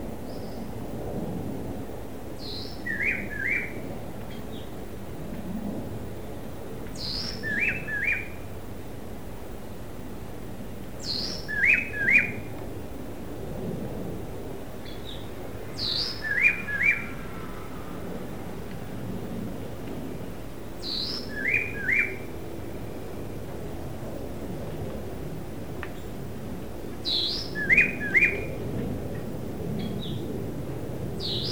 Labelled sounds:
White-breasted Wood Wren (Henicorhina leucosticta)
- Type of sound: song